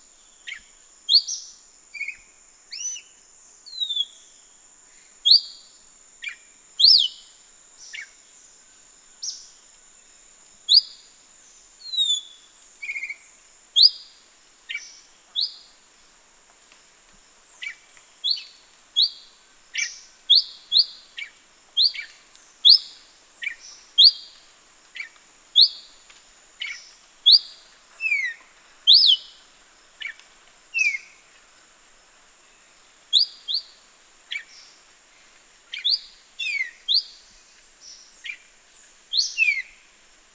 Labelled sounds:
Epaulet Oriole (Icterus cayanensis)
- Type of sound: song